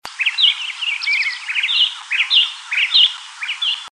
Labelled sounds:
Long-billed Wren (Cantorchilus longirostris)
- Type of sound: call
- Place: Arajara Park, Crato, Ceará, Brazil
- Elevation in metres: 950
- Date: 2012-12-21 14:00
- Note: Lowcut at about 250Hz and normalized at 0db